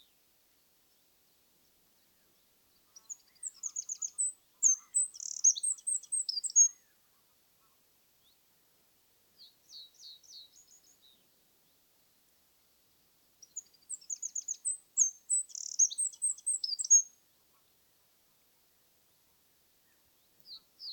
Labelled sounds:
Eurasian Wren (Troglodytes troglodytes)
- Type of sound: subsong